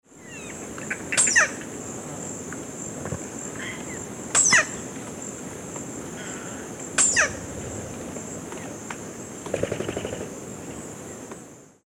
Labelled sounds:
Cream-backed Woodpecker (Campephilus leucopogon)
- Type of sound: call, wing flutter
- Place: Jujuy: 6.3 km NW of El Bananal, Argentina
- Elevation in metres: 650
- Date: 2000-02-22 16:45